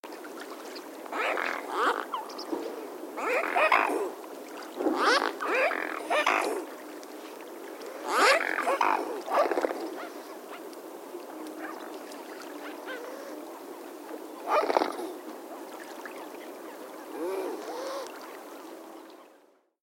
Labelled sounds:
Mute Swan (Cygnus olor)
- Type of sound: call
- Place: Chablais de Cudrefin, VD, Switzerland
- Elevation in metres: 420
- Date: 2014-09-19 08:30
- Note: courtship calls